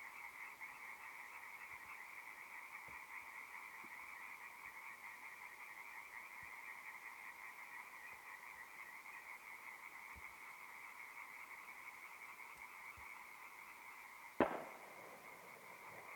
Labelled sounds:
Spotted Crake (Porzana porzana)
- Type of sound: song